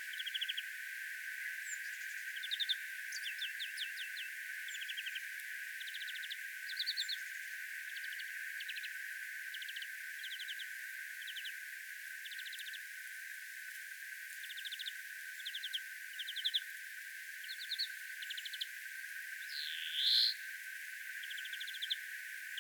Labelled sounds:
European Greenfinch (Chloris chloris)
- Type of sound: song